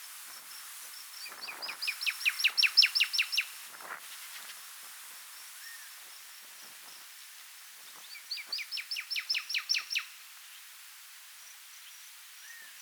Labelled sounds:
Pyrrhuloxia (Cardinalis sinuatus)
- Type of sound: song